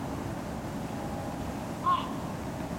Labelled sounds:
Eurasian Bittern (Botaurus stellaris)
- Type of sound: nocturnal flight call
- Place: Dunkerque, Nord, Hauts-de-France, France
- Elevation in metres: 10
- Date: 2021-03-29 21:26